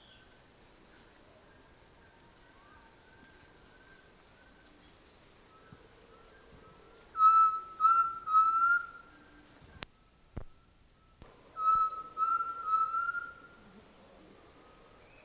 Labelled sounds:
Undulated Tinamou (Crypturellus undulatus)
- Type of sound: song